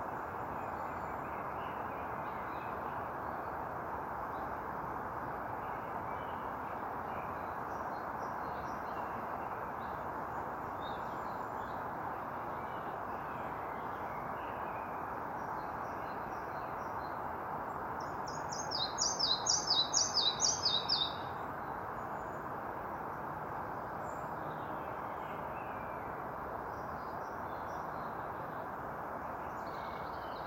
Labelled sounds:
Red-breasted Flycatcher (Ficedula parva)
- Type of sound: song